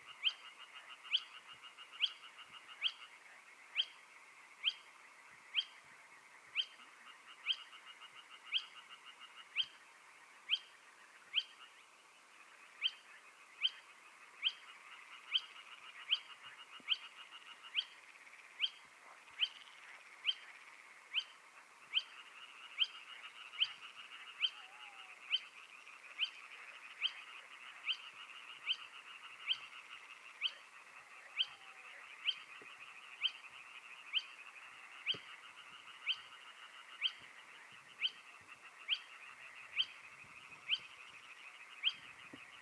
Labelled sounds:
Spotted Crake (Porzana porzana)
- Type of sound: song